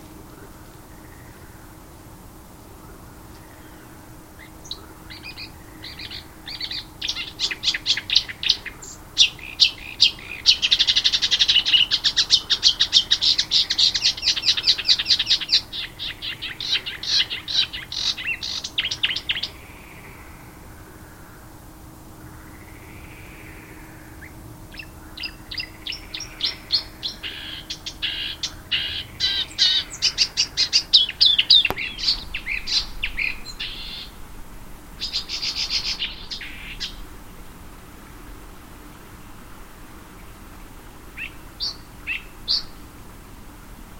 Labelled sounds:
Marsh Warbler (Acrocephalus palustris)
- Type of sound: song